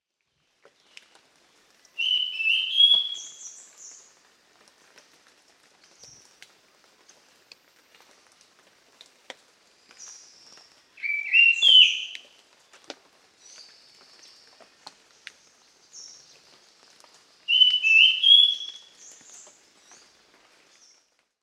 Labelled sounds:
White-chested Babbler (Pellorneum rostratum)
- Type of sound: song
- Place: near Nepenthes Camp, Maliau Basin, Sabah, Malaysia
- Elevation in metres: 1000
- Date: 2015-07-27 08:00